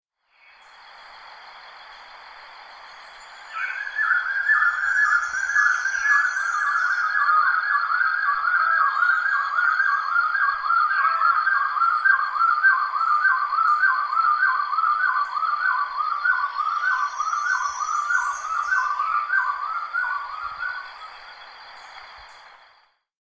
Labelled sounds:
Gorgeted Wood Quail (Odontophorus strophium)
- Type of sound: duet
- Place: RNA Reinita Cielo Azul, San Vicente de Chucurí, Santander, Colombia, 1900m, N
- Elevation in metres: 1900
- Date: 2011-01-31 07:00